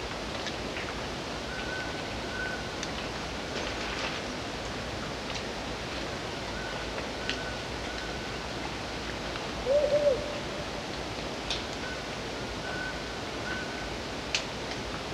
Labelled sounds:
Himalayan Owl (Strix nivicolum)
- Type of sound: song
- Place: Shivapuri National Park, Kathmandu, Bagmati Province, Nepal
- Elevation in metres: 2400
- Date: 2023-03-13 02:30